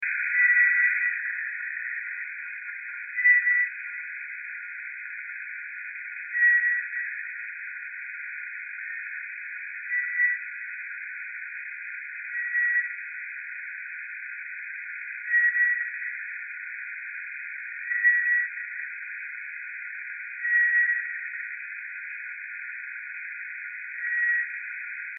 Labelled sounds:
Cinereous Tinamou (Crypturellus cinereus)
- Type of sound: song
- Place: Finca El Danubio, Morelia (Caquetá), Colombia
- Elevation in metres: 400
- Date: 2020-05-09 06:00